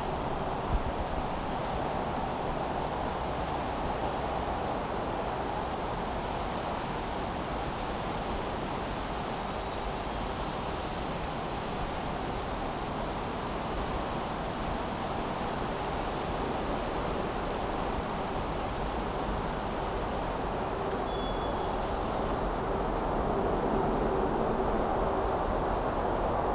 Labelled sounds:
White-throated Sparrow (Zonotrichia albicollis)
- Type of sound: song